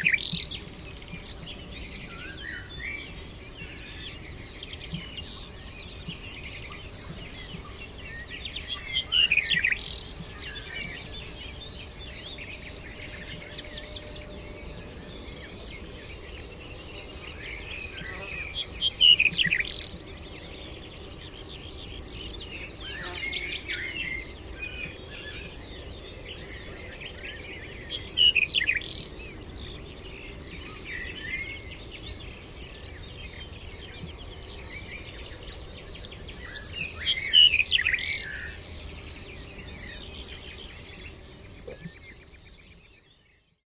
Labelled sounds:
Black-headed Bunting (Emberiza melanocephala)
- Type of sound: song